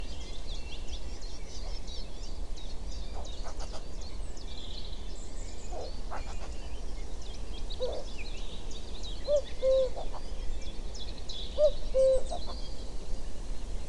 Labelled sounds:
Common Cuckoo (Cuculus canorus)
- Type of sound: call, song
- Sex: male
- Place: Bishops Wood, near Chipnall, Shropshire/Staffordshire, England, United Kingdom
- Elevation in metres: 140
- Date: 2020-05-28 06:00
- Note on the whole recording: Song with nasal grunt calls